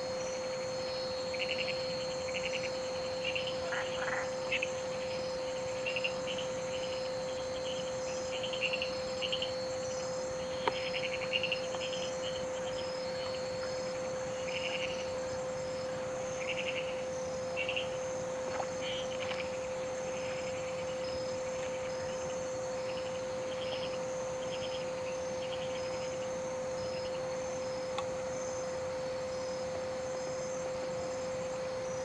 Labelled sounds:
Dendropsophus bifurcus